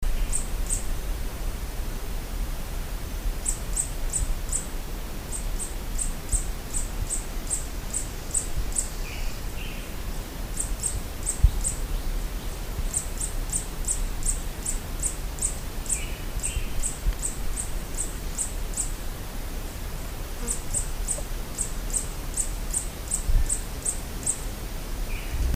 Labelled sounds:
Versicolored Emerald (Chrysuronia versicolor)
- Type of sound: song
- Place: RPPN Prima Luna, Nova Trento, Santa Catarina, Brazil
- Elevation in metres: 380
- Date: 2009-12-21